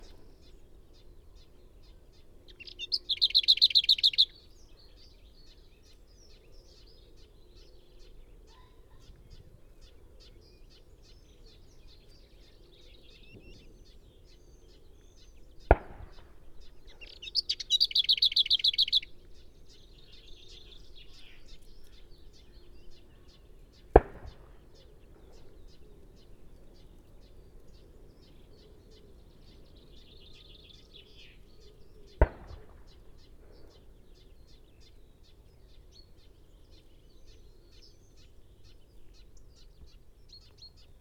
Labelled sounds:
Lesser Whitethroat (Curruca curruca)
- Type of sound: song
- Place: Ryedale District (near West Lutton), North Yorkshire, England, United Kingdom
- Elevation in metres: 100
- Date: 2016-05-01 08:01
- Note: Lesser whitethroat song ... not filtered ... parabolic ... background noise ... bird scarer